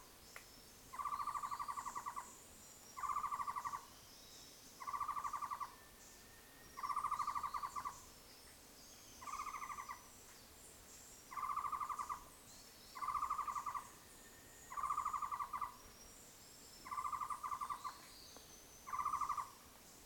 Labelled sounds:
Tepui Antpitta (Myrmothera simplex)
- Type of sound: call
- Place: KM756, Troncal 10, Sierra de Lema, Bolívar, Venezuela
- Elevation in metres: 1400
- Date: 2013-02-10 06:07